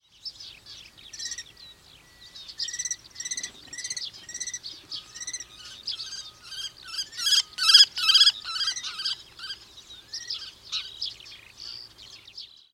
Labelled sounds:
Common Kestrel (Falco tinnunculus)
- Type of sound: flight call
- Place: Marais de Remoules (Camargue), Arles, Bouches-du-Rhone, France
- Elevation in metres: 0
- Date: 2020-06-01 06:00
- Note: birds flying around the nest